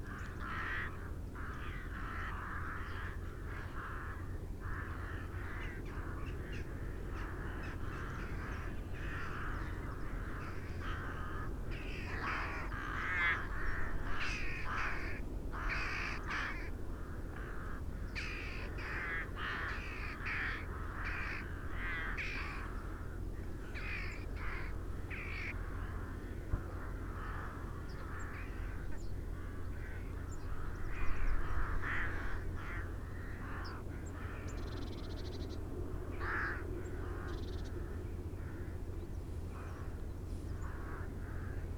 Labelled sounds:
Rook (Corvus frugilegus)